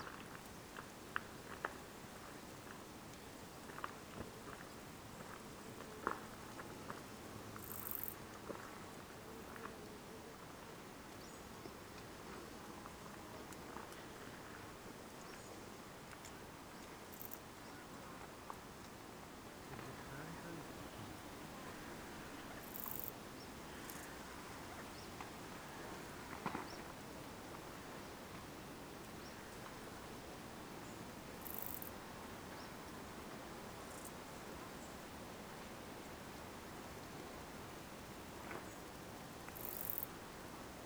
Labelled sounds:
Apennine Saddle Bush-cricket (Ephippiger perforatus)
- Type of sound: calling song